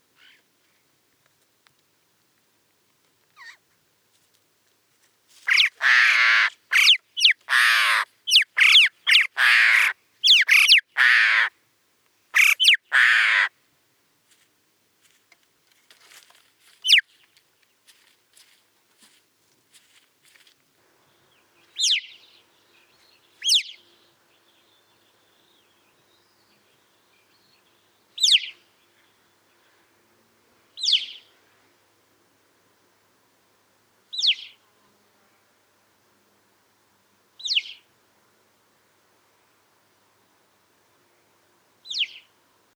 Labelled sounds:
Alpine Chough (Pyrrhocorax graculus)
- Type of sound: call